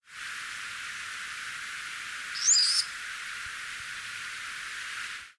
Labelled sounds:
White-banded Tyrannulet (Mecocerculus stictopterus)
- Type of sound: call
- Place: Bosque Unchog, Huánuco, Peru
- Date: 2008-07-29 13:30
- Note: ID certainty 100%. (Archiv. tape 533 side A track 141 seq. A)